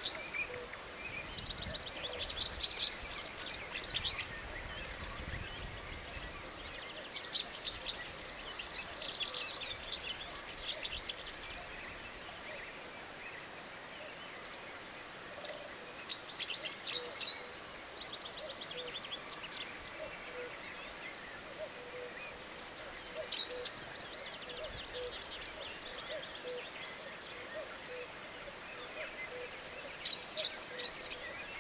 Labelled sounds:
White Wagtail (Motacilla alba)